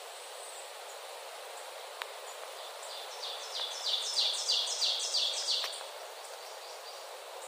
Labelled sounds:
Ovenbird (Seiurus aurocapilla)
- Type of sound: song
- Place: Milton, Sussex County, Delaware, United States
- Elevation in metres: 0
- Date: 2016-06-10 11:00
- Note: Normal ovenbird song from the same location as the odd one I recorded. Filtered and amplified